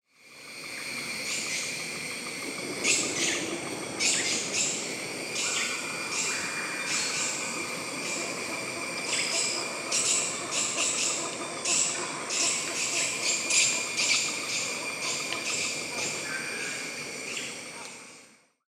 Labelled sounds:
Red-flanked Lorikeet (Hypocharmosyna placentis)
- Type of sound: call
- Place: near Malagufuk, Klasow Valley, Sorong, Papua Barat, Indonesia
- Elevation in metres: 100
- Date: 2019-08-20 08:30